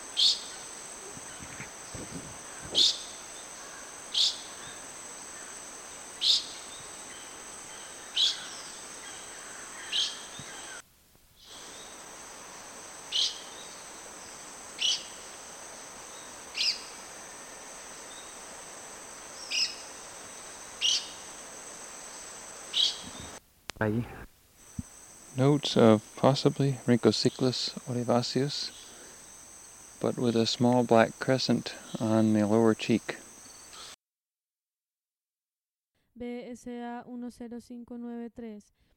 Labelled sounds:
Olivaceous Flatbill (Rhynchocyclus olivaceus)
- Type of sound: call